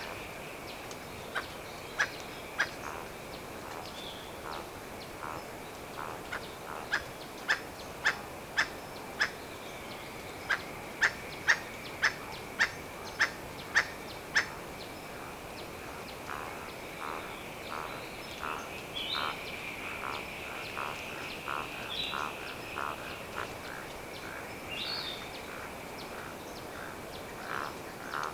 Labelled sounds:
White-throated Toucanet (Aulacorhynchus albivitta)